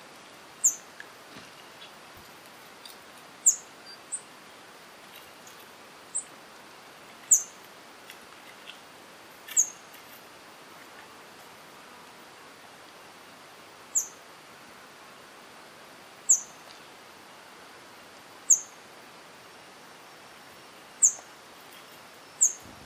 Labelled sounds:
Red-legged Honeycreeper (Cyanerpes cyaneus)
- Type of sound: call
- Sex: male
- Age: adult
- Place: Santa Rita do Novo Destino, Goiás, Chácara Jayrson, Brazil
- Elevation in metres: 500
- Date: 2022-06-04 9:27